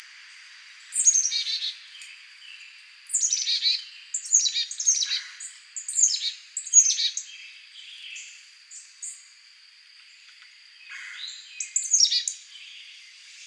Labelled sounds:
Carolina Chickadee (Poecile carolinensis)
- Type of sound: call
- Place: Hendrix Habitat - Fairview, Williamson County, Tennessee, United States
- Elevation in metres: 260
- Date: 2020-06-24 06:00